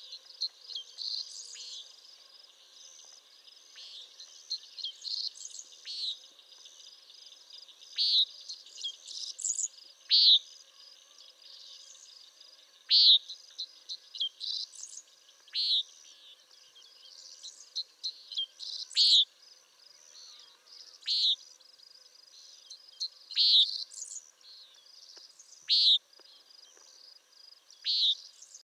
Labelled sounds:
Common Nighthawk (Chordeiles minor)